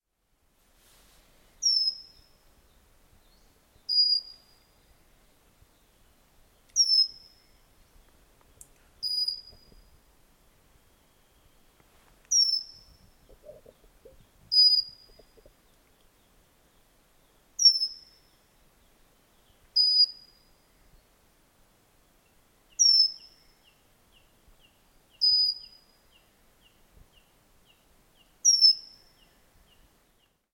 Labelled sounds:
Pygmy Cupwing (Pnoepyga pusilla)
- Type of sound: song
- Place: Below Bompu Camp Eagles Nest at 1600 m, India
- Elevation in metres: 1600
- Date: 2015-04-04 16:30
- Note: Singing from dense scrub below Bompu. Not seen